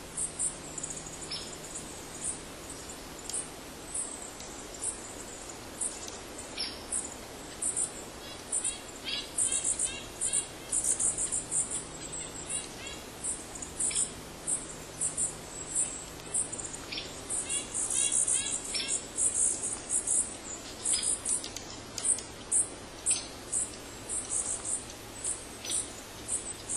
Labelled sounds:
Dark-eyed Junco (Junco hyemalis)